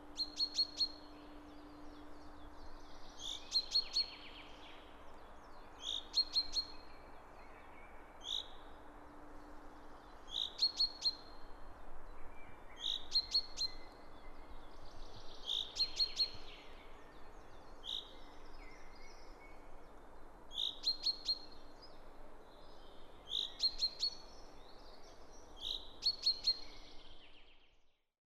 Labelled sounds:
Common Chaffinch (Fringilla coelebs)
- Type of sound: call